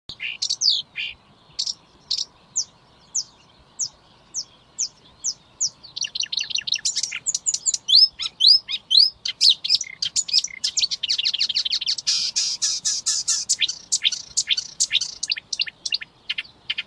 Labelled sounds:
Marsh Warbler (Acrocephalus palustris)
- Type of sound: song
- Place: Brandenburg (near Heidesee), Brandenburg, Germany
- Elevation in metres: 30
- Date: 2017-05-15 05:00